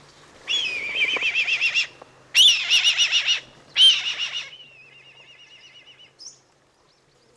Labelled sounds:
Black Kite (Milvus migrans)
- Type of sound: call
- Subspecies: lineatus
- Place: Urdgol, Chandmani, Khovd, Mongolia
- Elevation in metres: 1700
- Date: 2022-08-30 09:00